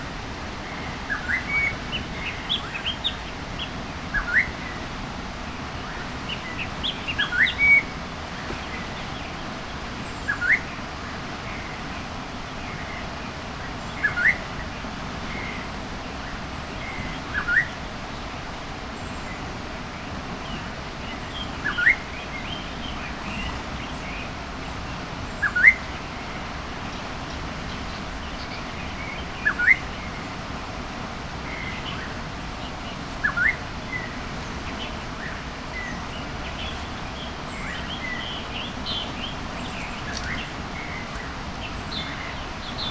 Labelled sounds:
Grey-sided Scimitar Babbler (Erythrogenys swinhoei)
- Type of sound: song
- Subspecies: swinhoei
- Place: Shangrao, Jiangxi, China
- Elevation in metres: 80
- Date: 2017-04-24 08:00